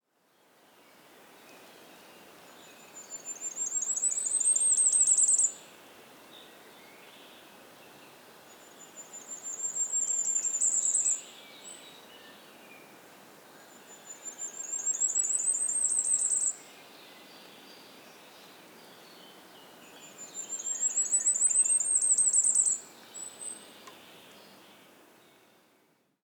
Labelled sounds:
Common Firecrest (Regulus ignicapilla)
- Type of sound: song
- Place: Gmina Łękawica (near Kocierz Rychwałdzki), Powiat żywiecki, śląskie, Poland
- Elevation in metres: 550
- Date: 2021-05-01 10:35
- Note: Mixed, mountain forest. ME 66, Tascam DR-100 MK III